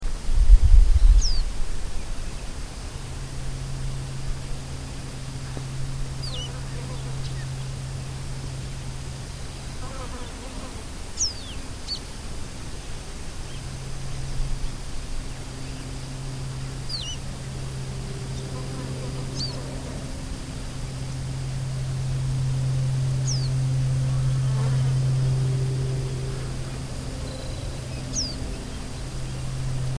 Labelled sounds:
Tawny-bellied Seedeater (Sporophila hypoxantha)
- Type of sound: cals
- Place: Campo Grande, Itaiópolis, Santa Catarina, Brazil
- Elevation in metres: 908
- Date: 2009-02-20